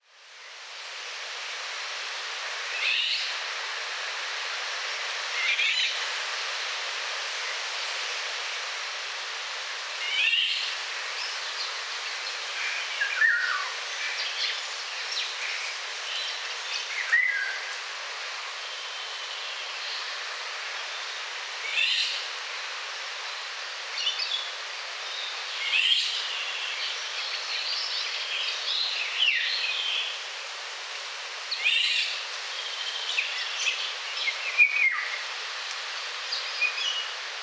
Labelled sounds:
Eurasian Golden Oriole (Oriolus oriolus)
- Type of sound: call, song
- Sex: male
- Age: adult
- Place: RSPB Minsmere, Suffolk, England, United Kingdom
- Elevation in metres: 20
- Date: 2023-05-26 13:00
- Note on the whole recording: High pass filter. Recording of at least one 2cy male calling and singing from canopy in moderately strong wind